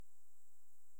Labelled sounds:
Dark Bush-cricket (Pholidoptera griseoaptera)
- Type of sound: calling song
- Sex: male
- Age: adult
- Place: Vaals, Vijlen, Groenenweg, Netherlands
- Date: 2017-09-17 07:00